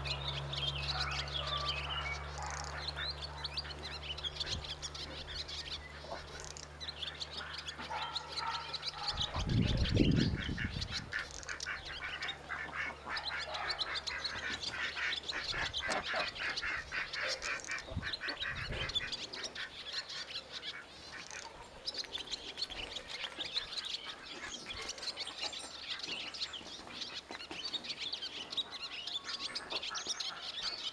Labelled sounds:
Barn Swallow (Hirundo rustica)
- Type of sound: song